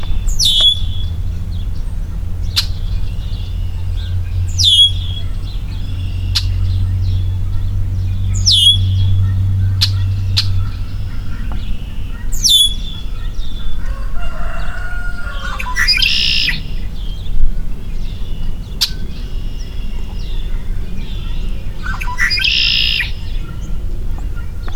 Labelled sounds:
Red-winged Blackbird (Agelaius phoeniceus)
- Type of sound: call, song
- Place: 1 (near Shreveport), Caddo Parish, Louisiana, United States
- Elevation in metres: 60
- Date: 2015-03-20 09:31
- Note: Male giving 2 call types, then song. Perched on wire